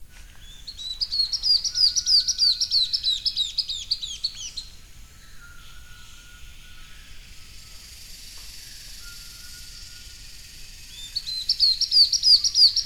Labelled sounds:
Spot-backed Antbird (Hylophylax naevius)
- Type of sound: song
- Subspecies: ochraceus
- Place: Rio Cristalino Jungle Lodge, Mato Grosso, Brazil
- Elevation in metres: 200
- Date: 2005-07-26 10:00
- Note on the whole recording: ID certainty 100%. (Archiv. tape 376 side A track 4 seq. B)